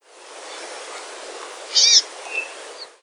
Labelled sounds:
Hawaii Amakihi (Chlorodrepanis virens)
- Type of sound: call
- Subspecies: virens
- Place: Pu'u O'o trail, E slope Mauna Kea, Hawai'i (Big Is), HA, United States
- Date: 2011-11-14 17:49
- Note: Single call